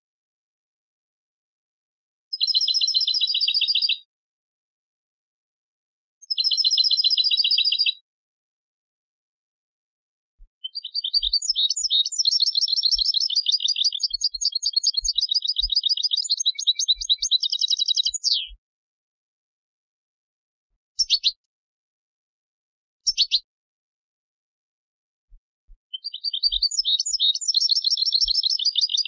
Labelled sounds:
European Goldfinch (Carduelis carduelis)
- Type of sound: song